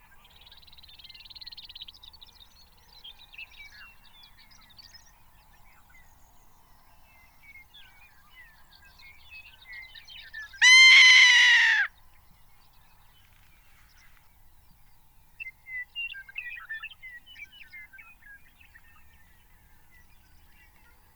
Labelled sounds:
Ferruginous Hawk (Buteo regalis)
- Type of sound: call